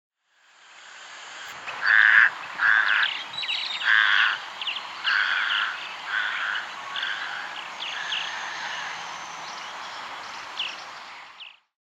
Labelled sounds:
Little Blue Heron (Egretta caerulea)
- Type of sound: call
- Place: Weg naar Zee, Paramaribo, Suriname
- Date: 2016-03-14